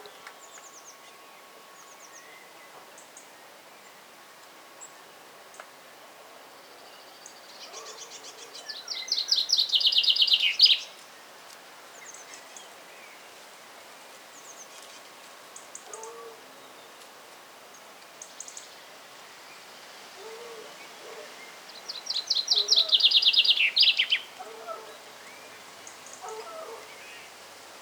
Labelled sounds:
Common Chaffinch (Fringilla coelebs)
- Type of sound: song